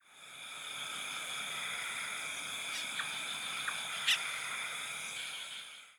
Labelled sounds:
Pin-tailed Snipe (Gallinago stenura)
- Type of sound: call
- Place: Sumatra, Kabupaten Pelalawan, Riau, Indonesia
- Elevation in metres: 10
- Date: 2019-03-14 20:00
- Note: Large flock of pin-tailed snipe resting on an empty field HPF Normalize = -3dB